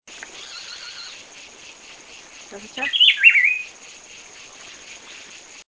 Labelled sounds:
Rufous-browed Peppershrike (Cyclarhis gujanensis)
- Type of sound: song
- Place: Casa del Sol Naciente, San Agustin, Huila, Colombia
- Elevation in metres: 200
- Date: 2011-05-22 08:00